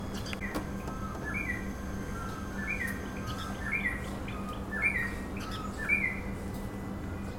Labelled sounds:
White-browed Robin-Chat (Cossypha heuglini)
- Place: Dar es Salaam, Kinondoni, Dar es Salam, Tanzania
- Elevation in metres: 10
- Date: 2020-05-02 16:00
- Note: Hello, Sound recorded in a residential area